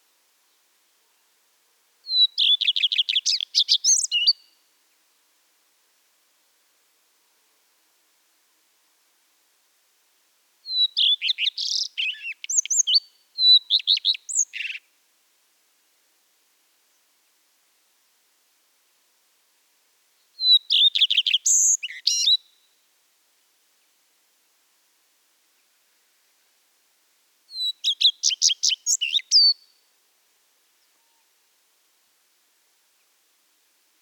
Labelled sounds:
Common Redstart (Phoenicurus phoenicurus)
- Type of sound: song